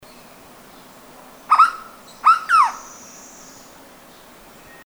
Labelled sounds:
Hooded Berryeater (Carpornis cucullata)
- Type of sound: canto
- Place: Parq. Municipal Morro do Ouro, Apiai-SP, São Paulo, Brazil
- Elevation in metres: 1080
- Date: 2017-03-22 10:40